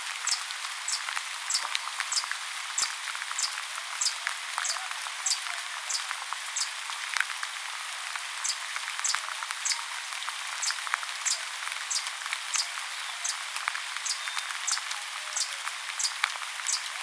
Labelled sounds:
Sparkling Violetear (Colibri coruscans)
- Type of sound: call, song
- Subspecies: coruscans
- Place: Lago San Pablo, Otavalo, Imbabura, Ecuador
- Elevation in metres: 2700
- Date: 2012-03-27 16:19